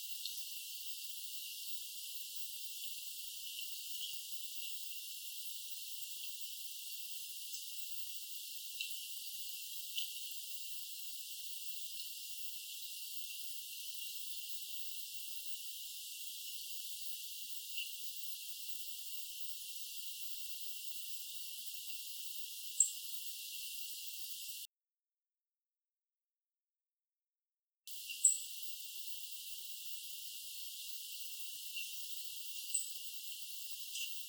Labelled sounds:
Song Thrush (Turdus philomelos)
- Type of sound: call